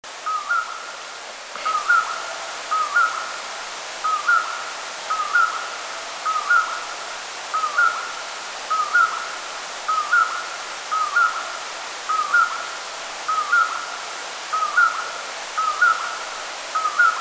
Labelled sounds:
Common Poorwill (Phalaenoptilus nuttallii)
- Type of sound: call
- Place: Buckhorn Campground, San Gabriel Mountains, Los Angeles County, California, United States
- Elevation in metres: 2000
- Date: 2015-05-10 19:30